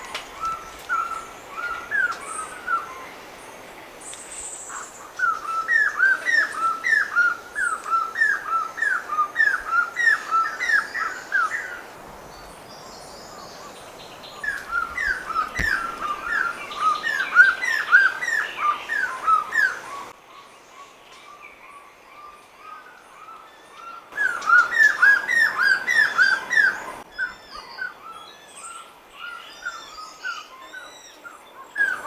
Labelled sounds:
Brown Mesite (Mesitornis unicolor)
- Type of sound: song